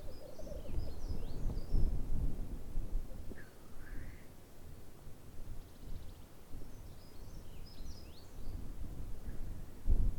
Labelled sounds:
Dunnock (Prunella modularis)
- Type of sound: song